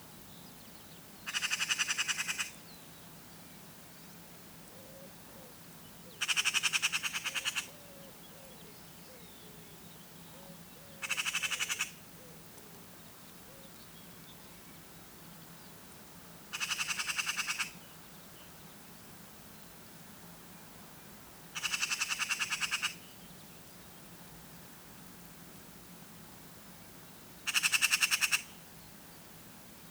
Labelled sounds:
Eurasian Magpie (Pica pica)
- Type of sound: call
- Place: Kupferzell, Neu-Kupfer, Hohenlohekreis, Stuttgart, Baden-Württemberg, Germany
- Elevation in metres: 360
- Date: 2023-05-06 06:30